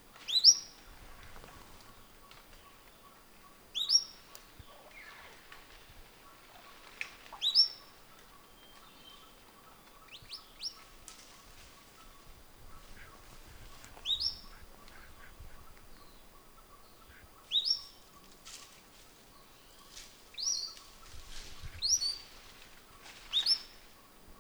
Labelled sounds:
Cordilleran Flycatcher (Empidonax occidentalis)
- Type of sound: song